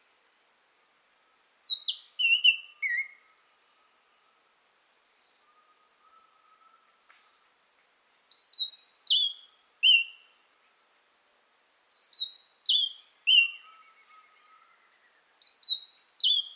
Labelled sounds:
Fawn-breasted Wren (Cantorchilus guarayanus)
- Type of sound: subsong